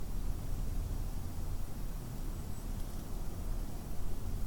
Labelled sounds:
Goldcrest (Regulus regulus)
- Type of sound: call, flight call, nocturnal flight call
- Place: Filey, North Yorkshire, England, United Kingdom
- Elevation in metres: 40
- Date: 2020-09-30 00:04